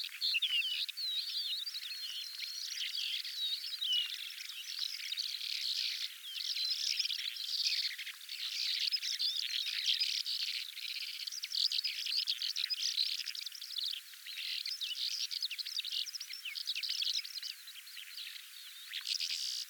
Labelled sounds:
Calandra Lark (Melanocorypha calandra)